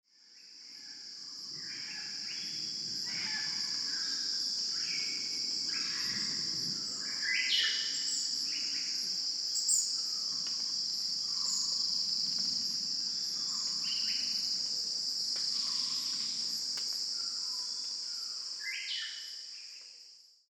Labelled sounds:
Papuan Dwarf Kingfisher (Ceyx solitarius)
- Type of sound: call
- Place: Waigeo, Raja Ampat Islands, West Papua, Indonesia
- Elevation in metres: 750
- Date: 2014-12-27 08:06